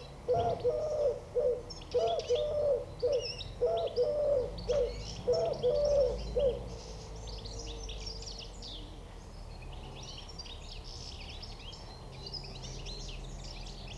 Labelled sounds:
Eurasian Collared Dove (Streptopelia decaocto)
- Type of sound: song